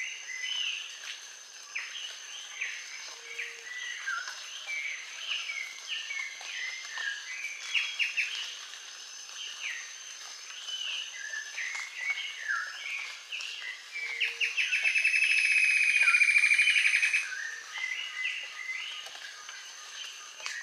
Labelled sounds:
Straight-billed Woodcreeper (Dendroplex picus)